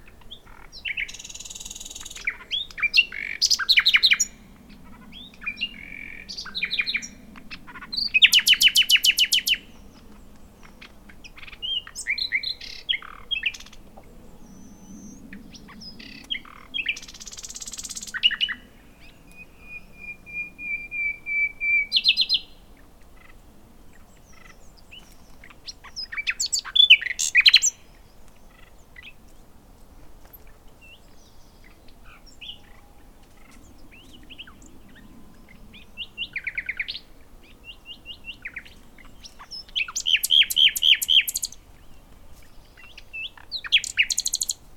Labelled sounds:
Common Nightingale (Luscinia megarhynchos)
- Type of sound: song